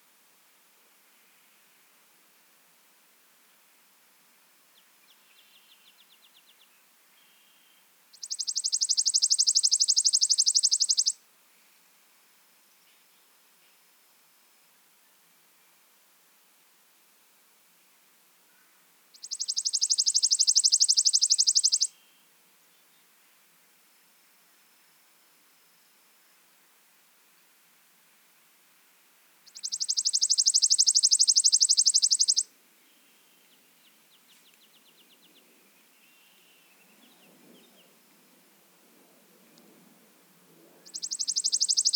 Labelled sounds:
Chipping Sparrow (Spizella passerina)
- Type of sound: song